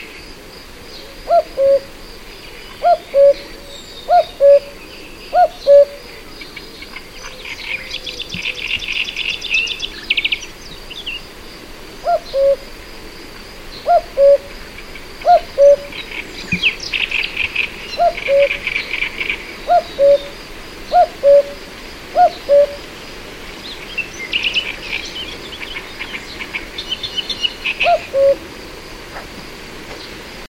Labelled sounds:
Common Cuckoo (Cuculus canorus)
- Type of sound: call
- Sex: male
- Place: Bugyi, Pest County, Hungary
- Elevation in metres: 90
- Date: 2016-05-18 18:13
- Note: Habitat: channelside trees Equipment: Telinga parabola with Sennheiser ME62&K6&FEL MX preamp with Marantz pmd-620 MKII recorder